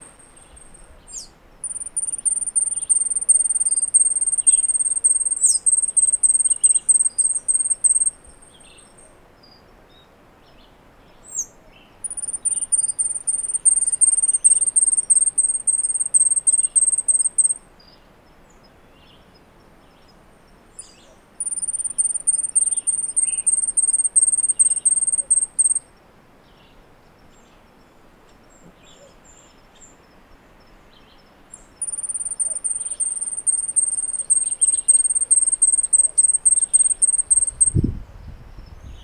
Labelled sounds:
Gilded Sapphire (Hylocharis chrysura)
- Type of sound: song
- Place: Marília, Marília, São Paulo, Brazil
- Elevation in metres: 480
- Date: 2018-09-06 15:30